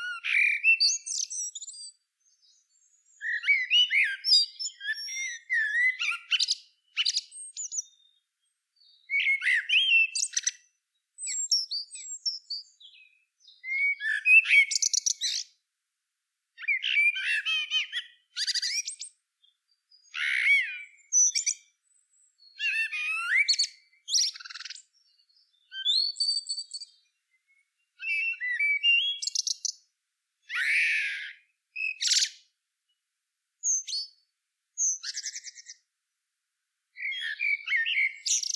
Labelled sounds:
Common Blackbird (Turdus merula)